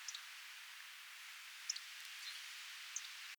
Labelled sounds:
Yellowhammer (Emberiza citrinella)
- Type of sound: call
- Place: Gedser Odde, Gedser Point, most southern point of Scandinavia, Denmark
- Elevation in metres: 8
- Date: 2019-03-02 08:06